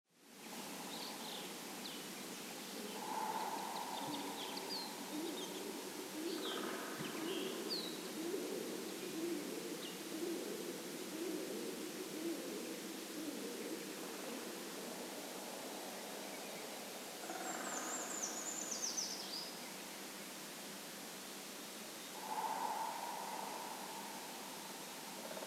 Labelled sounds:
Stock Dove (Columba oenas)
- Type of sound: begging call, call
- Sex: male
- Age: adult
- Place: Gmina Augustów (near Augustów), Augustów County, Podlaskie Voivodeship, Poland
- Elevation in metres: 120
- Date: 2024-03-08 8:00